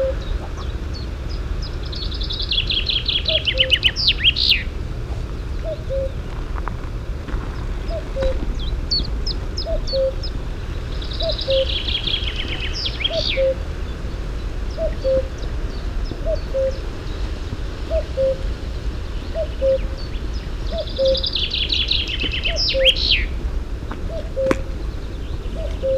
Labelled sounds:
Common Cuckoo (Cuculus canorus)
- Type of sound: song